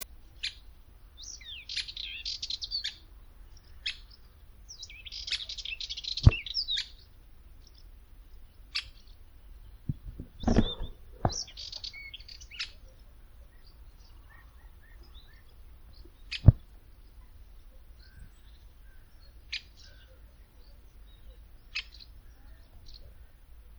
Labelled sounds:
Great Spotted Woodpecker (Dendrocopos major)
- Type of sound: call
- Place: Narbolia, Provincia di Oristano, Sardegna, Italy
- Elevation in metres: 10
- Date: 2013-07-07 17:00